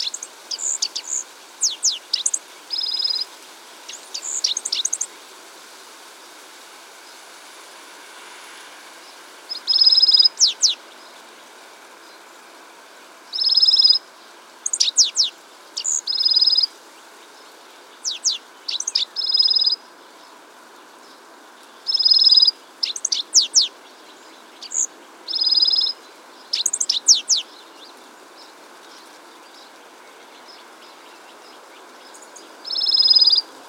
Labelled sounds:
Dark-eyed Junco (Junco hyemalis)
- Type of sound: song